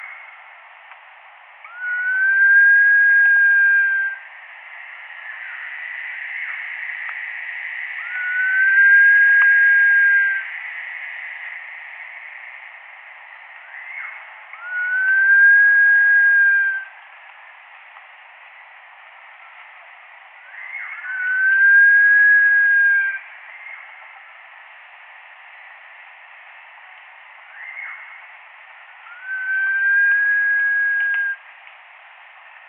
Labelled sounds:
Green-backed Kingfisher (Actenoides monachus)
- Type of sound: song
- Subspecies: monachus
- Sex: male
- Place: Sulawesi: Tangkoko lowlands, Indonesia
- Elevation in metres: 30
- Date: 2018-11-17 09:00